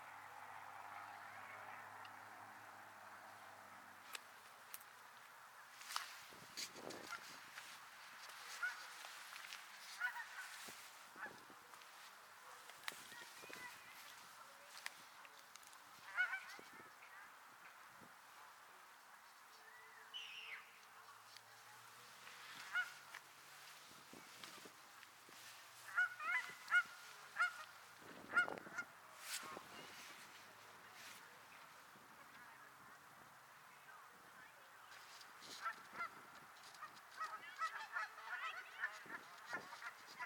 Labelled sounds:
Cackling Goose (Branta hutchinsii)